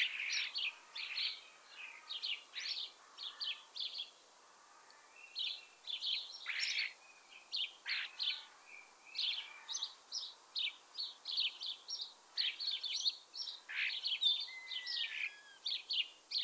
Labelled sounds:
Common Starling (Sturnus vulgaris)
- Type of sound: song